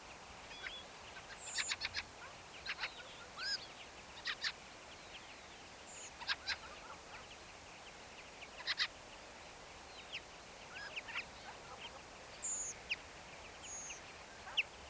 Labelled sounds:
Fieldfare (Turdus pilaris)
- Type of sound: flight call
- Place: Armorique Natural Regional Park (near Ouessant), Finistère, Bretagne, France
- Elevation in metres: 30
- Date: 2021-11-11 08:00